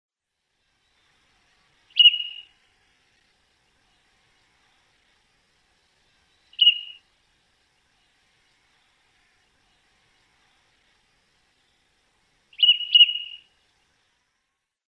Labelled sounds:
Yellow-billed Teal (Anas flavirostris)
- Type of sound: alarm call
- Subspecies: flavirostris
- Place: La Rinconada (3km al SW de Saladillo), Saladillo, Buenos Aires, Argentina